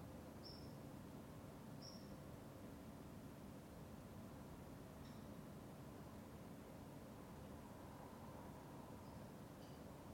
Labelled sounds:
Black Redstart (Phoenicurus ochruros)
- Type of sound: call